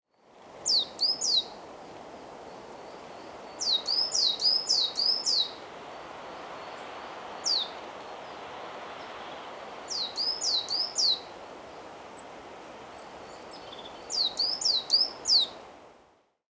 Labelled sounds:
Coal Tit (Periparus ater)
- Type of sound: song
- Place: Montfort-sur-Boulzane, Aude, Occitanie, France
- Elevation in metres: 1400
- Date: 2022-02-27 11:00
- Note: High-pass filtered. sd702 + pro mini parabolic + pluggy em272